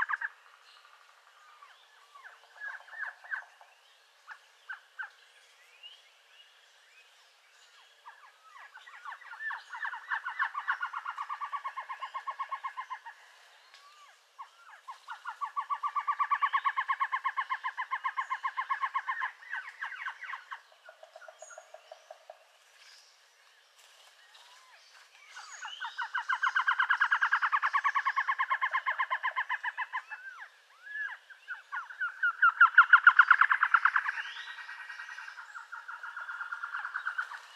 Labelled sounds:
Citreoline Trogon (Trogon citreolus)